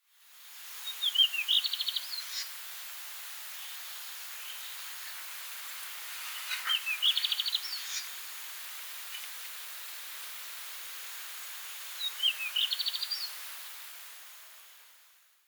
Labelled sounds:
Jerdon's Bush Chat (Saxicola jerdoni)
- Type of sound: call, song
- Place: Phou Khoun, Luang Prabang, Laos
- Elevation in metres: 1500
- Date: 2022-10-08 08:30